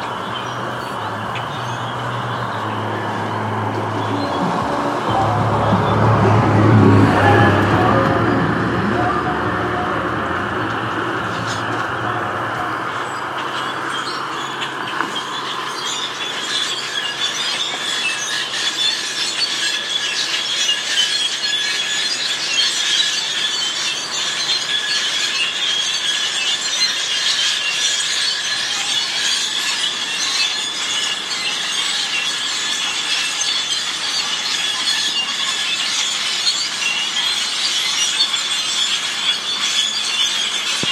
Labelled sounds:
Common Grackle (Quiscalus quiscula)